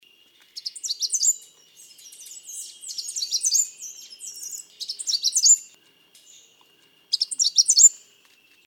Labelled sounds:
White-lored Warbler (Myiothlypis conspicillata)
- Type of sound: song
- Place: Below RNA El Dorado, Sierra de Santa Marta, Magdalena, Colombia
- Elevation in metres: 1850
- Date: 2012-04-16 09:08
- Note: Montane forest. After playback